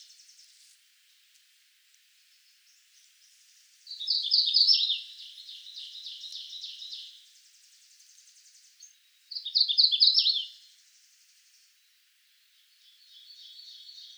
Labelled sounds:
Magnolia Warbler (Setophaga magnolia)
- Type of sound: song